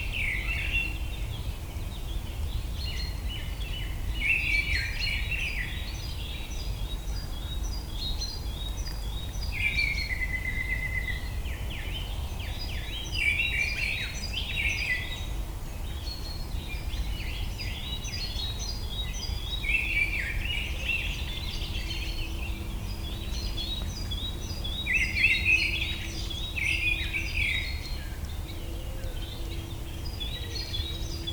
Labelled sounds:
Mistle Thrush (Turdus viscivorus)
- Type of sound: song